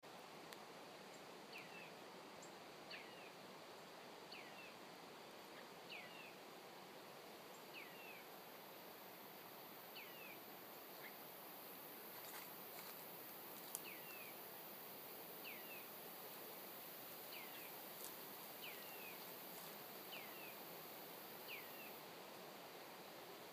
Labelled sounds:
Moustached Wren (Pheugopedius genibarbis)
- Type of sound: call
- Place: Refugio Los Volcanes, Santa Cruz, Bolivia
- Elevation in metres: 1100
- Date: 2015-11-19 07:00